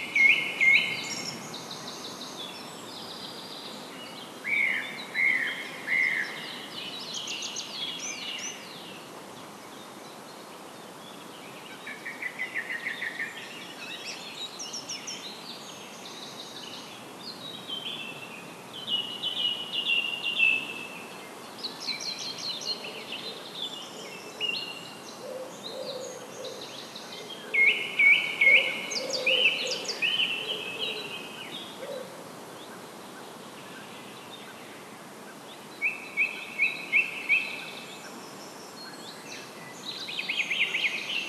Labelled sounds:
Song Thrush (Turdus philomelos)
- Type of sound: song